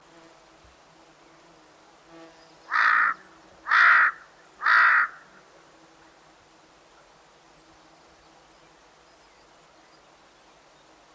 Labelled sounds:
Large-billed Crow (Corvus macrorhynchos)
- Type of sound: call
- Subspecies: tibetosinensis
- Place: Qinghai; Nanqian Forest, China
- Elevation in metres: 3700
- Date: 2005-06-11
- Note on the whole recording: Previously published on AVoCet as AV4170. Certainty: 100%. ID determined by: not specifically indicated; recordist normally sees birds recorded and indicates if any question. GPS: Threatened Birds of Asia. Habitat: in pine-juniper forest. noise reduction